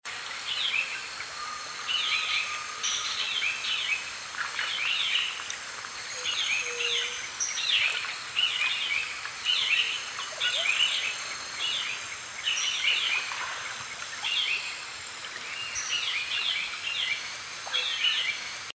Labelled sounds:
Moustached Wren (Pheugopedius genibarbis)
- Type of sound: call
- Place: Rio Pixaim, Poconé, Mato Grosso, Brazil
- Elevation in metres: 120
- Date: 2007-07-09 8:08
- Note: DCB 580-18i